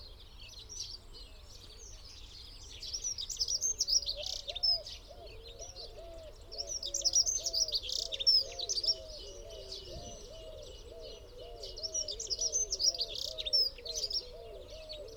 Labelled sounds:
Dunnock (Prunella modularis)
- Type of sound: song